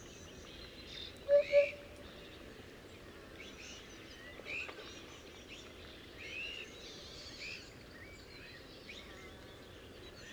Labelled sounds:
Eurasian Hoopoe (Upupa epops)
- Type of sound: song